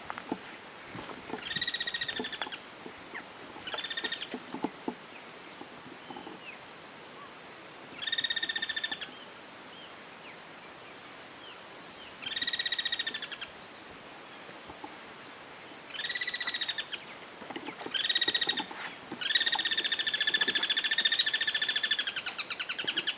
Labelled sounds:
Guira Cuckoo (Guira guira)
- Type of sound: song